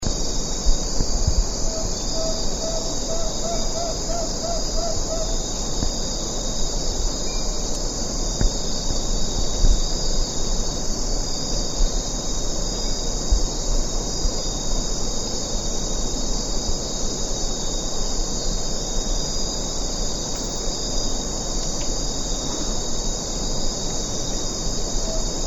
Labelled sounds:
Tawny-bellied Screech Owl (Megascops watsonii)
- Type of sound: alternate song?
- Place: Pousada Rio Azul, PA, Brazil
- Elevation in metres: 220
- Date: 2008-05-22 23:10